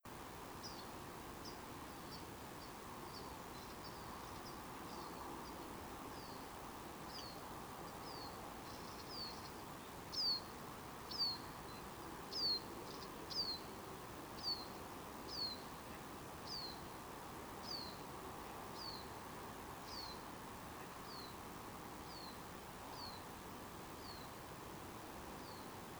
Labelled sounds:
Eurasian Siskin (Spinus spinus)
- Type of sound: flight call
- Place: Great Britain (near Middleton), Greater Manchester, England, United Kingdom
- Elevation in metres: 110
- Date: 2020-07-13 06:00
- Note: The recording is slightly trimmed at the end but no noise reduction has been used. Recorded at around 05:52 AM